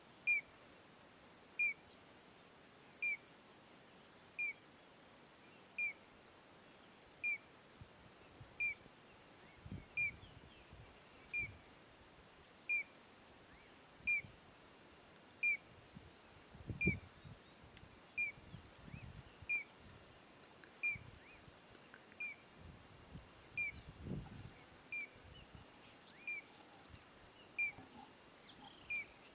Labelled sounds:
Collared Crescentchest (Melanopareia torquata)
- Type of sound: song
- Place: Córrego Batalha, Paracatu, Minas Gerais, Brazil
- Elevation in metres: 950
- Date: 2023-09-28 9:10